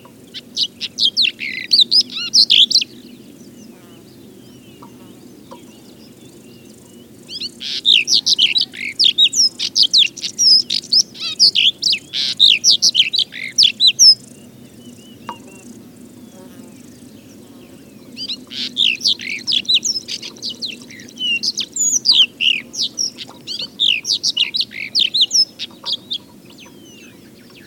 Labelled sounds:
Sabota Lark (Calendulauda sabota)
- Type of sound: song